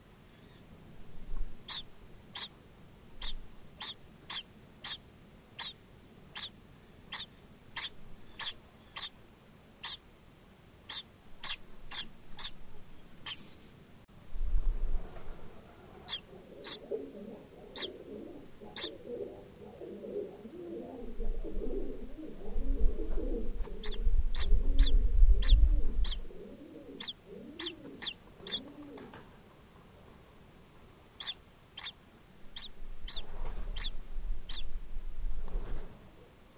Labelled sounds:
Lesser Kestrel (Falco naumanni)
- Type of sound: begging call
- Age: juvenile
- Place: la lantejuela, sevilla, andalucía, Spain
- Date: 2015-06-11
- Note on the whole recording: A nest with ten days old two chics. We can listen adult birds too. Recorded in a great avandoned house. Un nido con dos pollos de aproximadamente diez días de vida grabados en un gran cortijo avandonado. También se puede escuchar algún adulto de vez en cuando